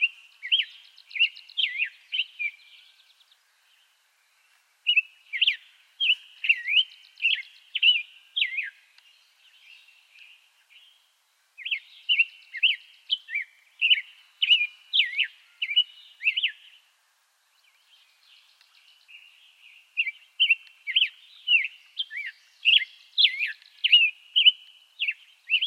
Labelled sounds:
Hepatic Tanager (Piranga hepatica)
- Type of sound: song